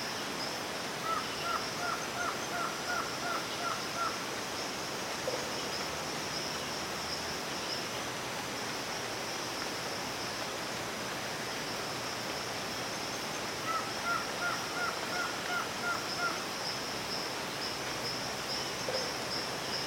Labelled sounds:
White-shouldered Antshrike (Thamnophilus aethiops)
- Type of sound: song